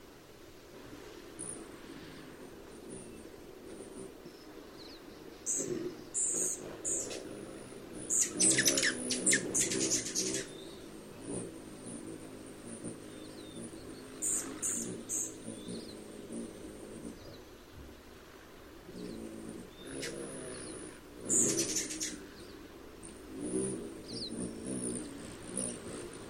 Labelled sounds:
Rufous Hummingbird (Selasphorus rufus)
- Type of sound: flight call